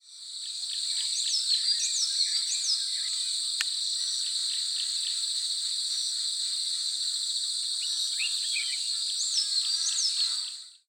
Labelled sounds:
Cabanis's Bunting (Emberiza cabanisi)
- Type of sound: song
- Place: Amani Mountain Reserve, Tanga, Tanzania
- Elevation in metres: 1100
- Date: 2012-10-25 15:30